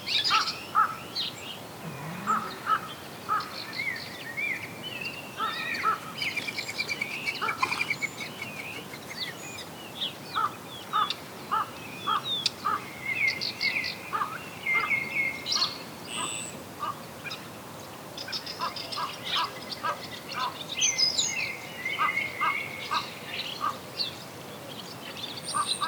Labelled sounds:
Northern Raven (Corvus corax)